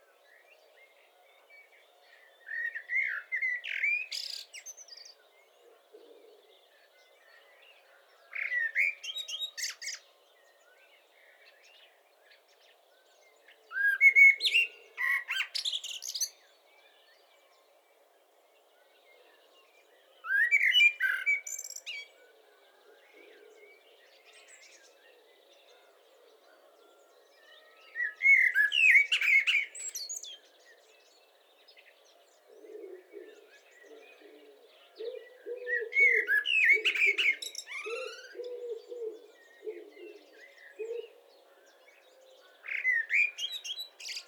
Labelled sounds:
Common Blackbird (Turdus merula)
- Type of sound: song